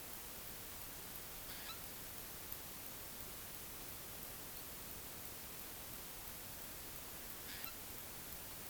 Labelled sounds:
Eurasian Jay (Garrulus glandarius)
- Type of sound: call, song, squeaky call
- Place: Chapelle-des-Bois, Doubs, Bourgogne-Franche-Comté, France
- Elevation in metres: 1200
- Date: 2020-12-30 08:00